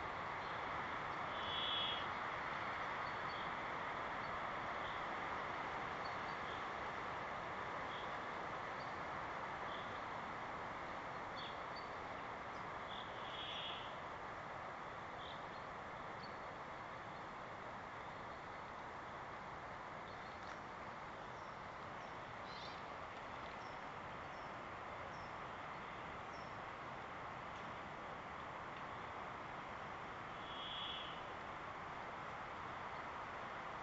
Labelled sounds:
Brambling (Fringilla montifringilla)